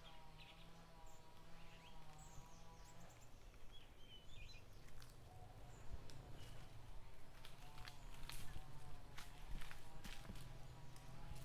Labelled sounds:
Asian Brown Flycatcher (Muscicapa dauurica)
- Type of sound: call